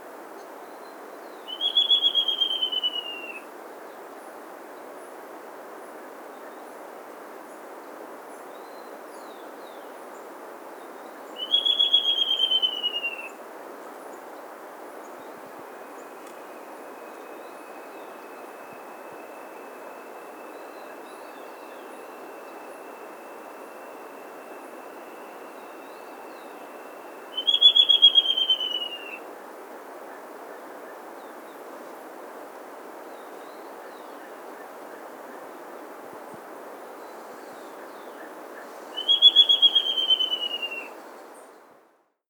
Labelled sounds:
Slaty-crowned Antpitta (Grallaricula nana)
- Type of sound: song
- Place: El Silencio-El Rancho, Cañón del Combeima, Ibagué, Tolima, Colombia
- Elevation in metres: 3000
- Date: 2020-07-19 08:00